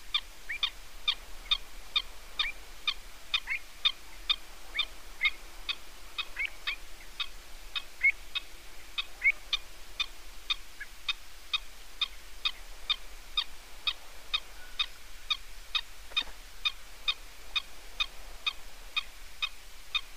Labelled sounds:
Black-winged Stilt (Himantopus himantopus)
- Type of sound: call